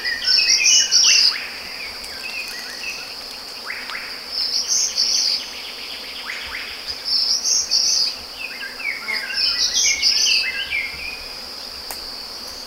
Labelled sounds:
Mountain Robin-Chat (Cossypha isabellae)
- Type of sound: song